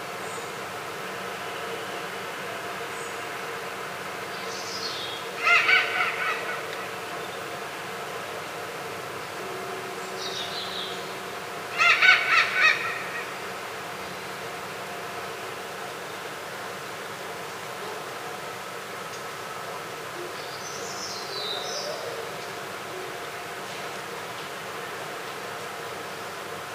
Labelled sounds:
Eurasian Eagle-Owl (Bubo bubo)